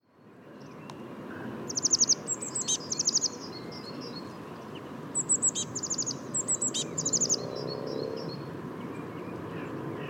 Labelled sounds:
Eurasian Blue Tit (Cyanistes caeruleus)
- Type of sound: song
- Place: Hägendorf, Olten, Solothurn, Switzerland
- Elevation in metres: 500
- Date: 2018-03-30 15:55